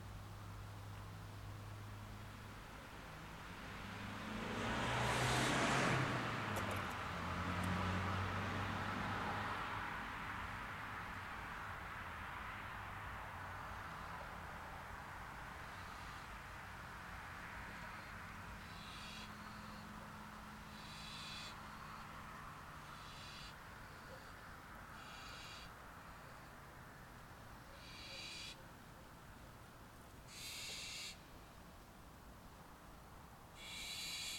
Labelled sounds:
Western Barn Owl (Tyto alba)